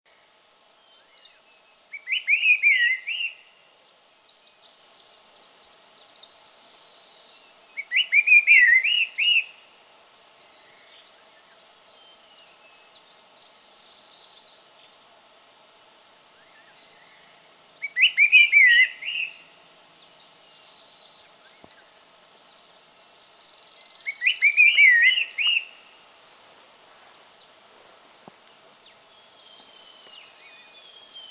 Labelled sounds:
Brown-capped Laughingthrush (Trochalopteron austeni)
- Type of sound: song
- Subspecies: victoriae
- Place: Mindat, Chin State, Myanmar
- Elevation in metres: 2600
- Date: 2018-04-02 07:30